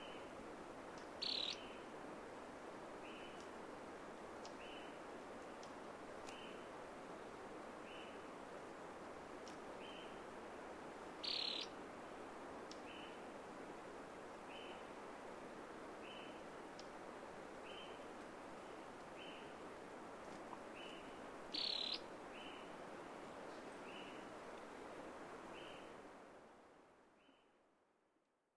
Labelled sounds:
Tufted Tit-Tyrant (Anairetes parulus)
- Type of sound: song
- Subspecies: parulus
- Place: Isla las Bandurrias, Cochamo, Los Lagos, Chile
- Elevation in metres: 300
- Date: 2019-10-24 19:00